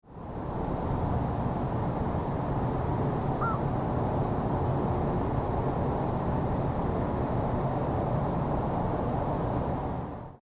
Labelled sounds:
Eurasian Bittern (Botaurus stellaris)
- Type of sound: nocturnal flight call
- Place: Pihlajamäki, Helsinki, Uusimaa, Finland
- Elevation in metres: 40
- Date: 2020-05-01 01:52